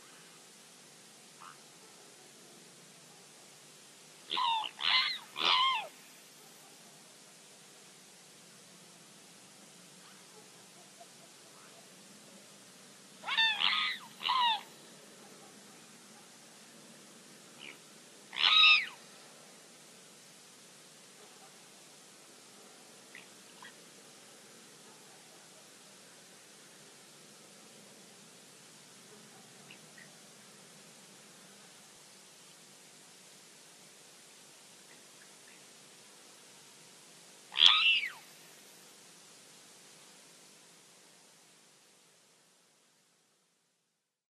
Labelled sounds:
Mute Swan (Cygnus olor)
- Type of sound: call